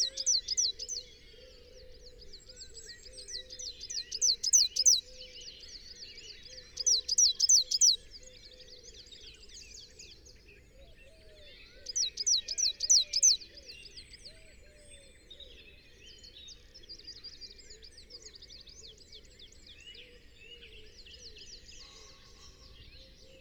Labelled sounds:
Coal Tit (Periparus ater)
- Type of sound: song